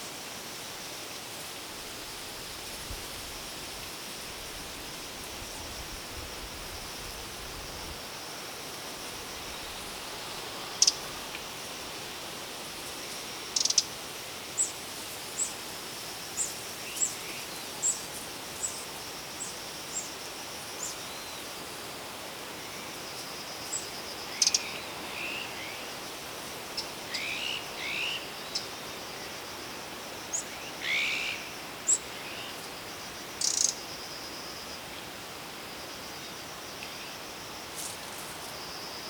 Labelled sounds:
Eurasian Wren (Troglodytes troglodytes)